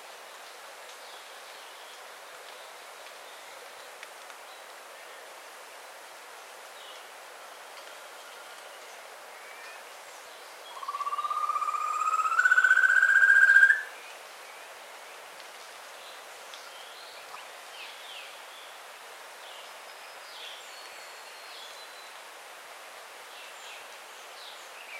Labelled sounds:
Rufous-tailed Antthrush (Chamaeza ruficauda)
- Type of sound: song